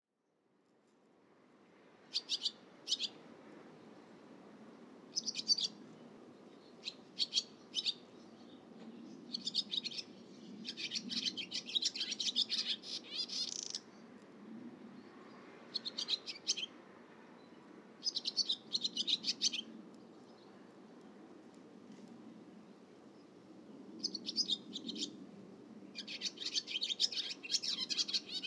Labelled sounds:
Barn Swallow (Hirundo rustica)
- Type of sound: song
- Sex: male
- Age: adult
- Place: Arrondissement de Rennes (near Paimpont), Ille-et-Vilaine, Bretagne, France
- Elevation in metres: 170
- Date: 2023-04-15 12:15
- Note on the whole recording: We can hear the falls of the lake... And a plane